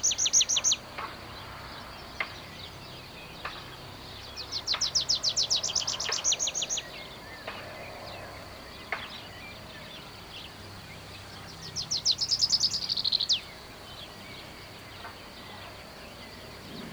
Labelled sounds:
Tree Pipit (Anthus trivialis)
- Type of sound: song